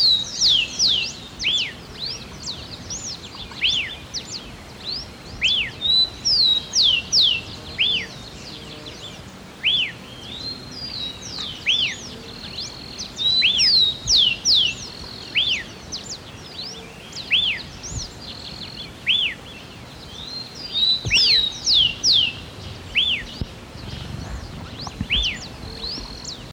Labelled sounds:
Chilean Elaenia (Elaenia chilensis)
- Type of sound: call